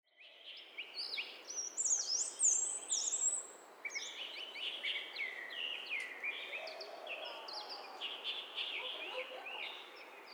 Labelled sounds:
Yellow-browed Warbler (Phylloscopus inornatus)
- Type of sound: call, song
- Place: Tianlin Community, Shanghai, China
- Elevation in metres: 10
- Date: 2022-04-25 10:30